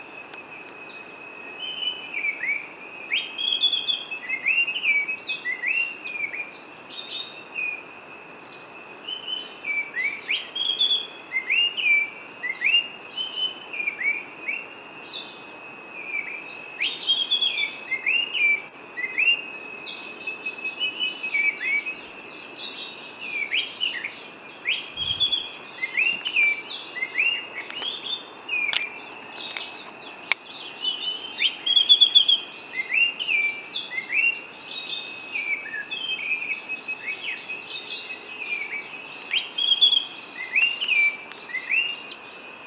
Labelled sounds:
Orange Ground Thrush (Geokichla gurneyi)
- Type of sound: song
- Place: Mulanje, Southern Region, Malawi
- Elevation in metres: 1900
- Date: 2019-11-28 19:00
- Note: Two birds counter-singing